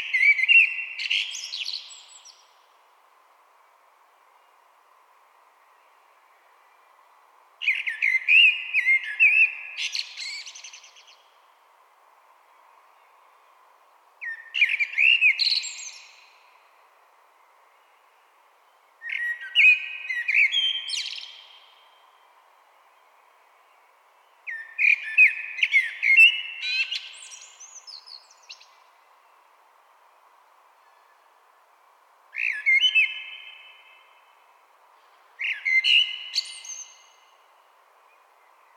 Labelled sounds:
Common Blackbird (Turdus merula)
- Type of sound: song